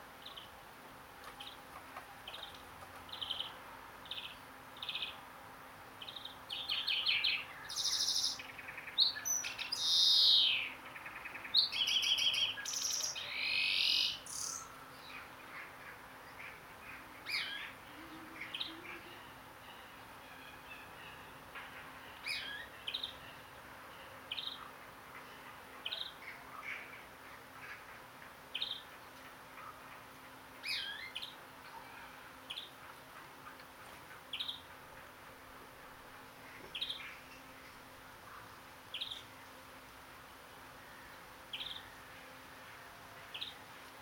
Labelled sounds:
European Greenfinch (Chloris chloris)
- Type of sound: call, song
- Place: Bodegraven, Bodegraven-Reeuwijk, Zuid-Holland, Netherlands
- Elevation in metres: 0
- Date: 2020-05-26 20:04